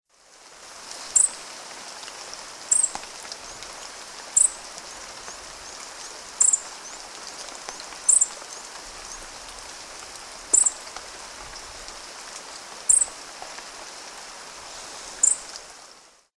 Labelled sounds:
Sapphire-vented Puffleg (Eriocnemis luciani)
- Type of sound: calls
- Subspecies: luciani
- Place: Pichincha: Yanacocha, Volcán Pichincha, Ecuador
- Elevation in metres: 3500